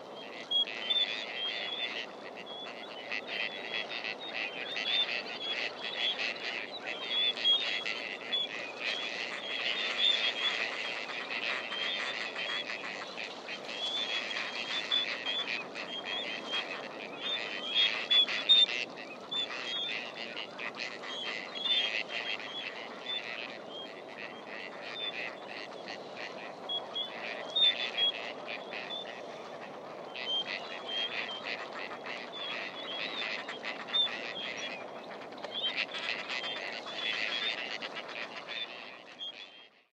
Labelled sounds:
Gadwall (Mareca strepera)
- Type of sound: Courtship: female quacks and male high pitched whistles